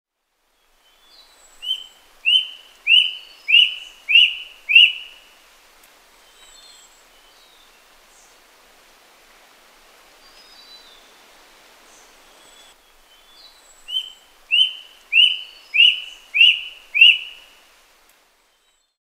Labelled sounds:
Rusty-breasted Cuckoo (Cacomantis sepulcralis)
- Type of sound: call
- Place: Lore Lindu National Park, Sulawesi, Indonesia
- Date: 2006-09-09